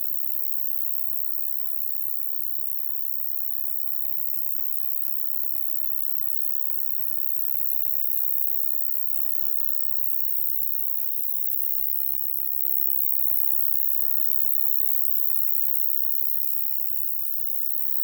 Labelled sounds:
Large Conehead (Ruspolia nitidula)
- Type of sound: calling song